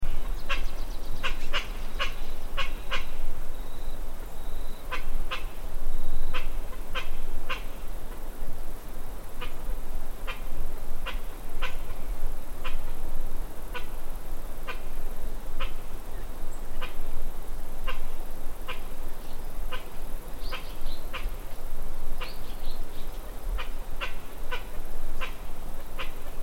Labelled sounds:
Speckled Chachalaca (Ortalis guttata)
- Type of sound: call
- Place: Rio Mayo below Chito 11 km SE of Zumba, Zamora-Chinchipe, Ecuador
- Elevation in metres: 750
- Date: 2009-06-25 14:15
- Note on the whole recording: natural vocalization, uncommon call